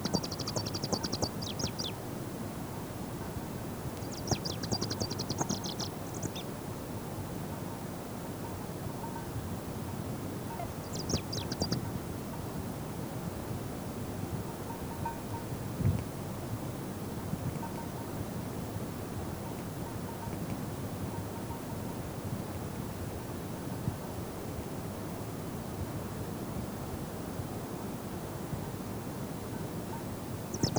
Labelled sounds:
Bright-rumped Yellow Finch (Sicalis uropigyalis)
- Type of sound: song